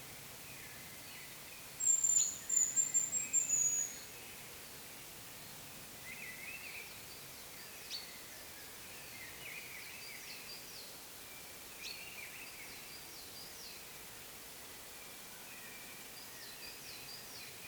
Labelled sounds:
Hazel Grouse (Tetrastes bonasia)
- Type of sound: song